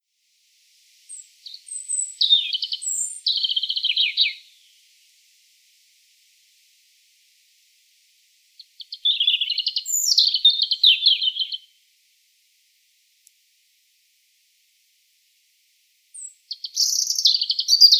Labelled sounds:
European Robin (Erithacus rubecula)
- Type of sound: song
- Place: Riesewohld, Dithmarschen, Schleswig-Holstein, Germany
- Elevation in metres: 37
- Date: 2009-05-14